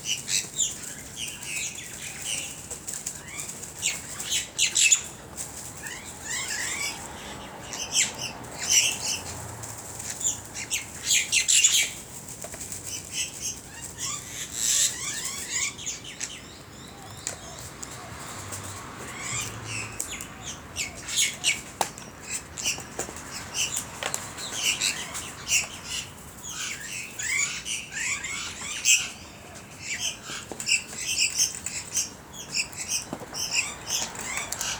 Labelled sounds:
Australian White Ibis (Threskiornis molucca)
- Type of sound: call